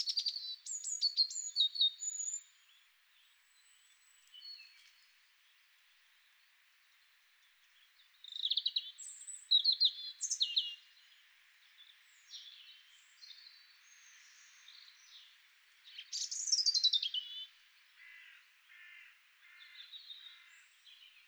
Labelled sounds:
European Robin (Erithacus rubecula)